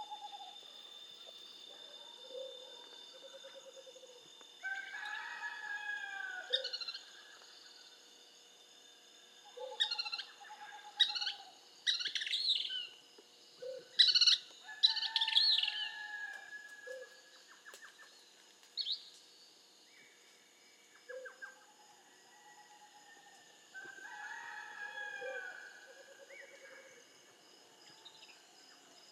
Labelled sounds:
Elf Owl (Micrathene whitneyi)
- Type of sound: call